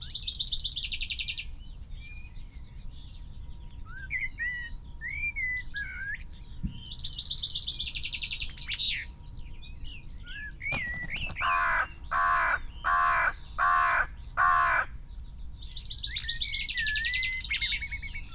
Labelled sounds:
Carrion Crow (Corvus corone)